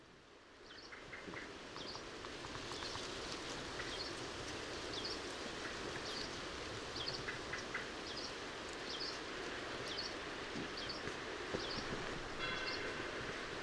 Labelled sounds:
Hume's Leaf Warbler (Phylloscopus humei)
- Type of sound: call
- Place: Helgoland, Germany
- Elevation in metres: 10
- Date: 2021-11-05 17:00